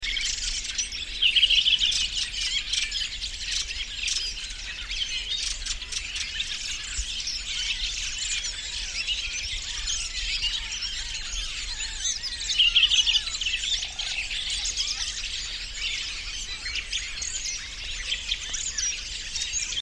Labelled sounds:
Redwing (Turdus iliacus)
- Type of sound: alarm call, call, song
- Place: Knyszyn Forest, Poland
- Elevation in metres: 0
- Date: 2013-04-13 06:00